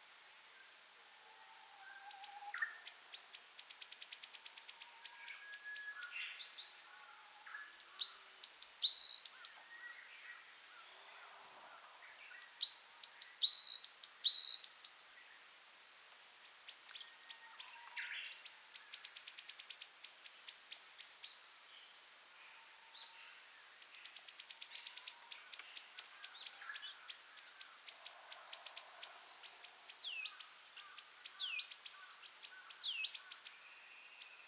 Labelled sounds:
Varied Tit (Sittiparus varius)
- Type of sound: song